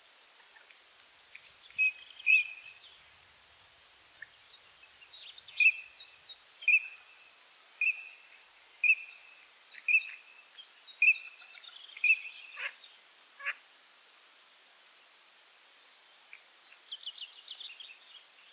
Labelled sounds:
Eurasian Teal (Anas crecca)
- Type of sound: call